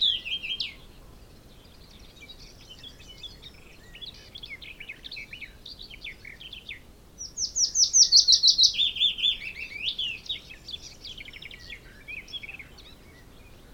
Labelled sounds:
Willow Warbler (Phylloscopus trochilus)
- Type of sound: song